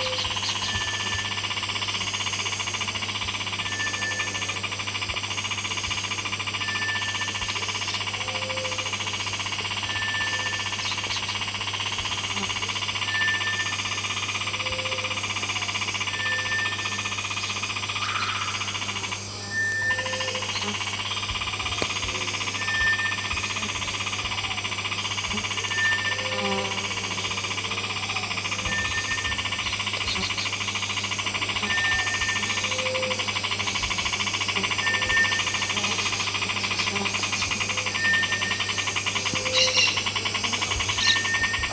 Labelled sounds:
Bamboo Foliage-gleaner (Anabazenops dorsalis)
- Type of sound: song